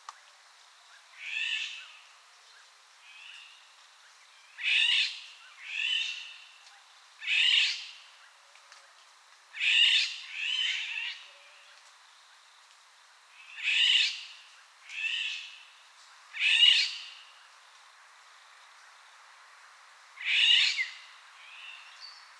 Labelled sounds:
Eurasian Golden Oriole (Oriolus oriolus)
- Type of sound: call